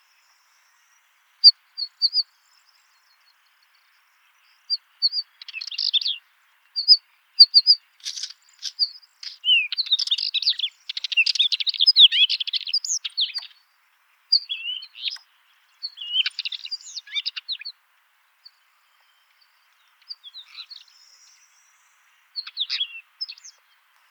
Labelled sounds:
Northern Wheatear (Oenanthe oenanthe)